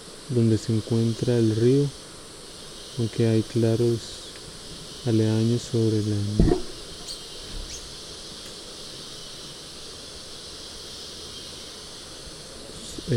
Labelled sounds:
Long-billed Hermit (Phaethornis longirostris)
- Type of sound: song